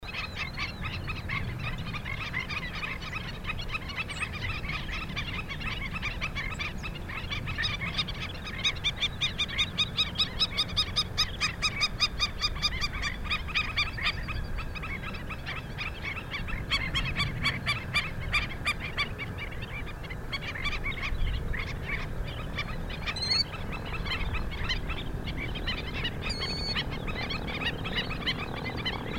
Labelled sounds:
Black-necked Stilt (Himantopus mexicanus)
- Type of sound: call
- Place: Glendale Recharge Ponds, Maricopa County, Arizona, United States
- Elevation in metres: 320
- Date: 2014-07-16 08:49